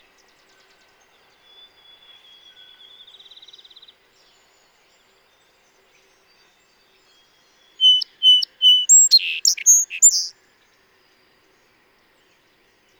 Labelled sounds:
Song Sparrow (Melospiza melodia)
- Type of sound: song